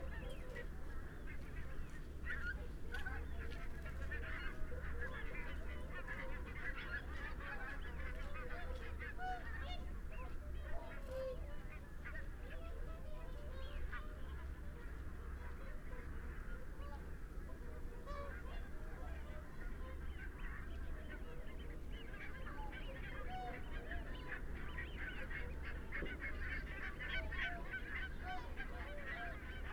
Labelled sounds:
Pink-footed Goose (Anser brachyrhynchus)
- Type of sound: call, flight call
- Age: adult
- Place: Caerlaverock WWT, Dumfriesshire, Scotland, United Kingdom
- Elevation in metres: 10
- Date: 2022-01-31 07:33
- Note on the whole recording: Pink-footed geese call ... dpa 060s in parabolic to MixPre3 ... not edited ... background noise ... Campbell Hide